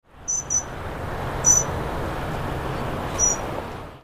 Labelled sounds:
Dunnock (Prunella modularis)
- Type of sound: call
- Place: Friedhof der Namenlosen, Duene, Heligoland, Schleswig-Holstein, Germany
- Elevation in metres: 1
- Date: 2012-10-18 08:36
- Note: Migrant bird foraging in an area of dense sea buckthorn. Recording low-frequency filtered to get rid of aircraft-noise. Recording equipment: Sennheiser ME67, sound devices 702